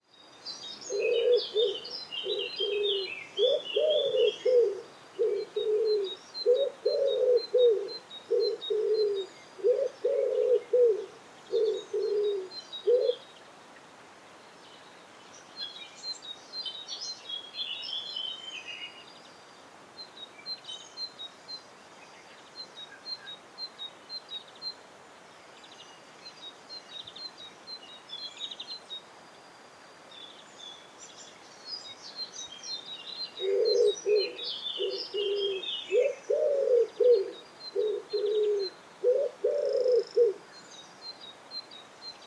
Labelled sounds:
Common Wood Pigeon (Columba palumbus)
- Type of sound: song
- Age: adult
- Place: Hägendorf, Olten, Solothurn, Switzerland
- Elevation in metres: 500
- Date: 2022-04-10 07:00